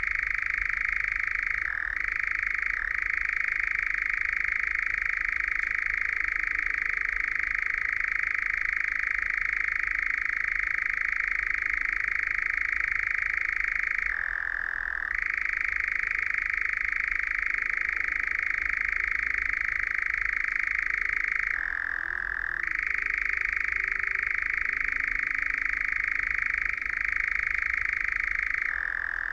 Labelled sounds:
European Nightjar (Caprimulgus europaeus)
- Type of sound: song